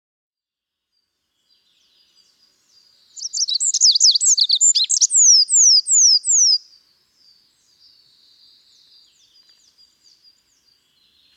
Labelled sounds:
Olive-backed Pipit (Anthus hodgsoni)
- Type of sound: song
- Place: Mount Fuji east side, Japan
- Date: 2015-05-20 7:30